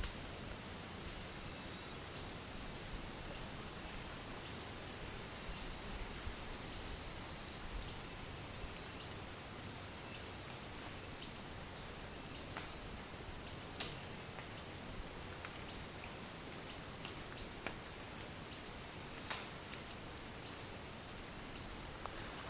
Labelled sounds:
Mexican Violetear (Colibri thalassinus)
- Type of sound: song